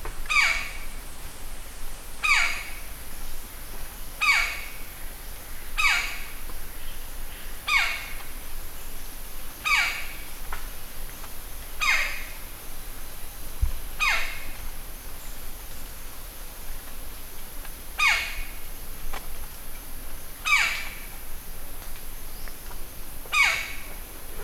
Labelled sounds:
White-bellied Woodpecker (Dryocopus javensis)
- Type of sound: call